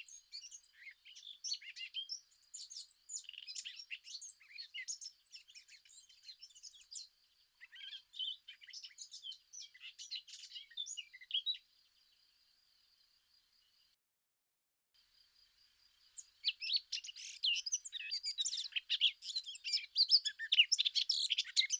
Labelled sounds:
Eurasian Blackcap (Sylvia atricapilla)
- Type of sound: song